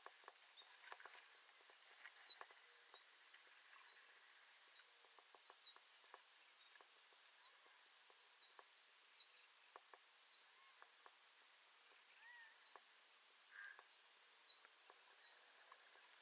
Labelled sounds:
Abert's Towhee (Melozone aberti)